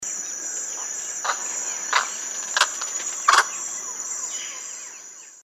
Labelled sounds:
Greater Ani (Crotophaga major)
- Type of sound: flight call
- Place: Reserva Natural da Vale - Linhares, Espirito Santo, Brazil
- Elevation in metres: 40
- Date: 2004-03-14 17:16
- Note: Marsh with scattered trees in lowland forest